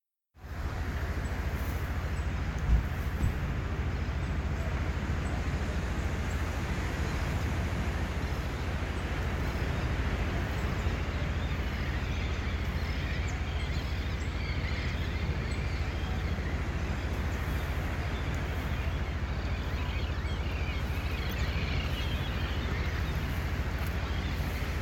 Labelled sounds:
Mangrove Sunbird (Anthreptes gabonicus)
- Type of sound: call
- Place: Western Area Rural, Western Area, Sierra Leone
- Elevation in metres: 5
- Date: 2018-08-11 13:30